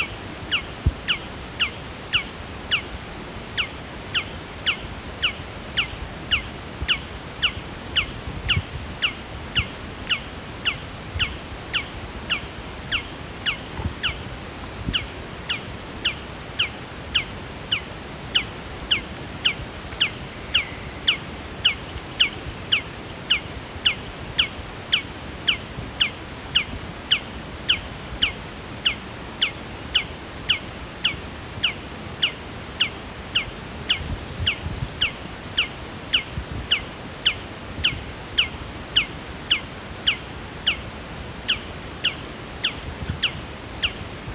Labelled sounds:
Ampay Tapaculo (Scytalopus whitneyi)
- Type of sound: song